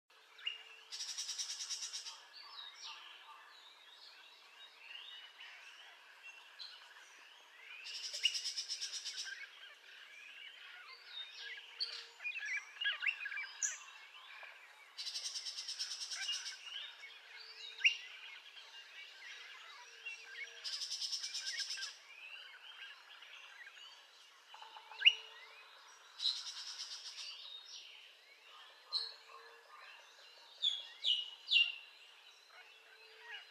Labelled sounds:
Streak-backed Oriole (Icterus pustulatus)
- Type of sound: call, song
- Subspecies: microstictus
- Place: Tecuitata (pueblo), Nayarit, Mexico
- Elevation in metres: 500
- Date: 2019-04-27 07:34
- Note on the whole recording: rattles and whit calls, then a series of 'day songs' after 0:29; interval shortened at 1:43 for two more day songs; at 2:03; and 2:40; [cf day song of Bullock's once after 3:06;] and 3:34, more day songs; not necessarily all the same individual